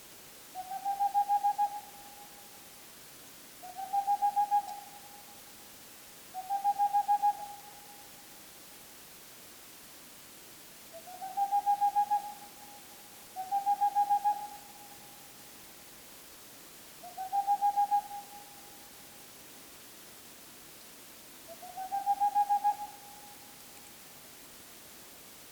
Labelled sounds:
Boreal Owl (Aegolius funereus)
- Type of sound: song